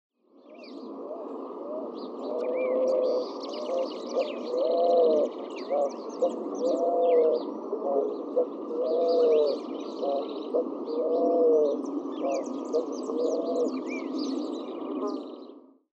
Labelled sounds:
Spot-winged Pigeon (Patagioenas maculosa)
- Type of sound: song
- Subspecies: maculosa
- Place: Miramar east side, Córdoba, Argentina
- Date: 2013-10-27 08:00